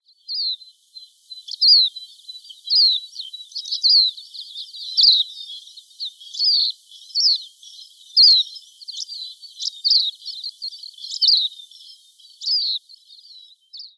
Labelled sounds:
Red-capped Lark (Calandrella cinerea)
- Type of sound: call
- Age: adult
- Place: City of Matlosana, Southern DC, North West, South Africa
- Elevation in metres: 1400
- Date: 2020-11-07 05:30
- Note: Calling from gravel road